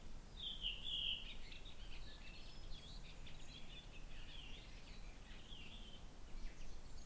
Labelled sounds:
Redwing (Turdus iliacus)
- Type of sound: song
- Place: Indre Sædal, Bergen, Vestland, Norway
- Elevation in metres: 200
- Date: 2022-04-12 18:45